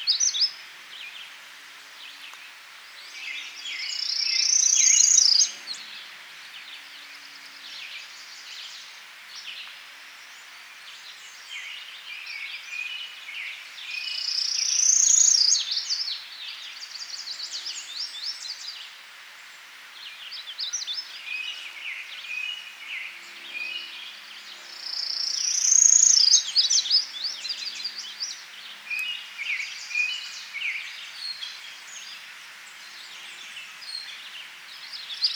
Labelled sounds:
Northern Parula (Setophaga americana)
- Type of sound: song